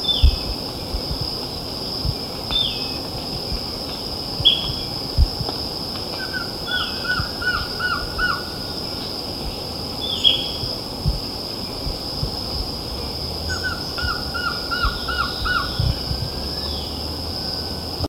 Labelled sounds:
Collared Trogon (Trogon collaris)
- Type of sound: song